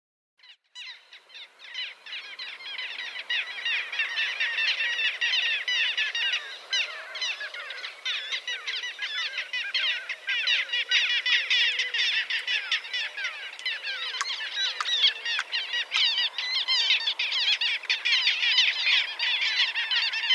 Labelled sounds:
Little Gull (Hydrocoloeus minutus)
- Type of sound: call, flight call
- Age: adult
- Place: Robertsfors Ö, Robertsfors Municipality, Västerbottens län, Sweden
- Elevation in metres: 0
- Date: 2021-07-04 22:30
- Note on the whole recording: A group of 12 adults circling overhead at dusk calling